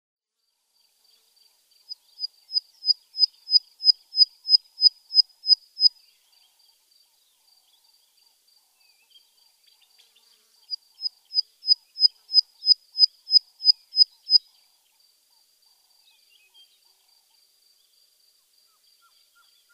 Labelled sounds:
Neddicky (Cisticola fulvicapilla)
- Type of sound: song
- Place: South of Swellendam, Western Cape, South Africa
- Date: 2017-09-28 16:00